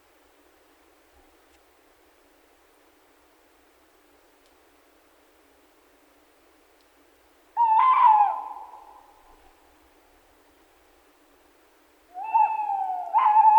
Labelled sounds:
Tawny Owl (Strix aluco)